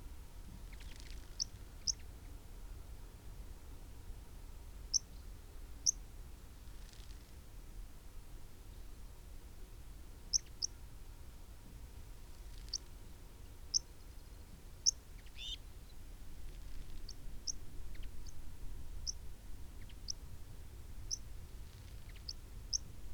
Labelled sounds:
Corn Bunting (Emberiza calandra)
- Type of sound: call